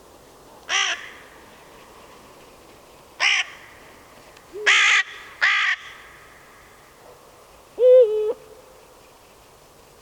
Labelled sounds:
Eurasian Eagle-Owl (Bubo bubo)
- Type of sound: alarm call, call
- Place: Tjele, Viborg Municipality, Central Denmark Region, Denmark
- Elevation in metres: 10
- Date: 2022-02-26 22:30
- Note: First a crow is heard in interaction with a eagle owl and at the end the eagle owl is heard